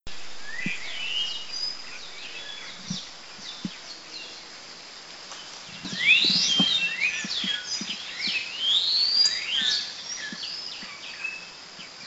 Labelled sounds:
Apo Myna (Goodfellowia miranda)
- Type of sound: call, song
- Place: Mount Kitanglad, Mindanao, Philippines
- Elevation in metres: 1700
- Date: 2010-02-15 09:00